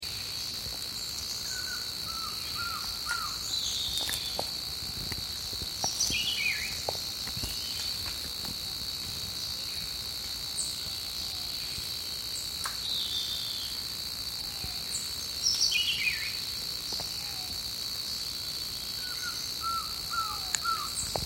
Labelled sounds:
Collared Trogon (Trogon collaris)
- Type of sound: song
- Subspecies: collaris
- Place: Plataforma, San Martin, Peru
- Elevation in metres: 1600
- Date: 2017-07-25 07:01